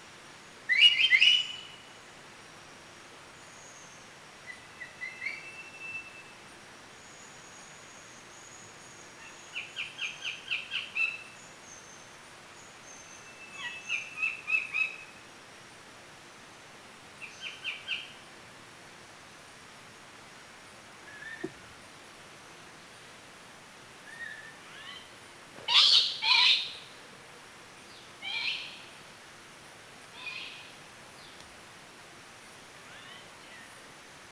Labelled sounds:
Yellow-bibbed Lory (Lorius chlorocercus)
- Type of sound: call